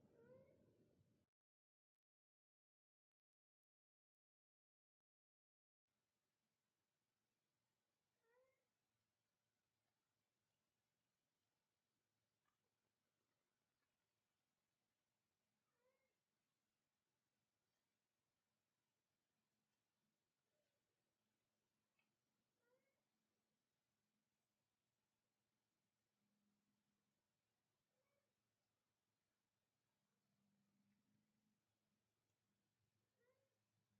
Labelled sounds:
Great Horned Owl (Bubo virginianus)
- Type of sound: alarm call, call
- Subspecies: pacificus
- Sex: female
- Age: adult
- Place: Macmillan Ranch, Sand Canyon, Santa Clarita, Los Angeles County, California, United States
- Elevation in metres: 529
- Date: 2020-11-21 02:23
- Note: (Note: Very quiet and distant, so turn up your volume! However, the sound is clear.) The barks came from somewhere behind our yard where there is a (almost always dry) riverbed and then a strip of coast live oaks (Quercus agrifolia). There is a mating pair of GHOs which live in our vicinity, and so these are very likely from the female. It is unclear what caused her to make these barks, but she was doing them at 5-10 second intervals for at least 20 minutes